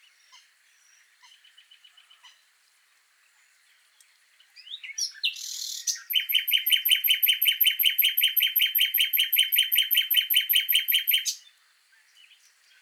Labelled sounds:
Common Nightingale (Luscinia megarhynchos)
- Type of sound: song
- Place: Bernissart, Hainaut, Wallonie, Belgium
- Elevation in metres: 20
- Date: 2019-05-21 05:00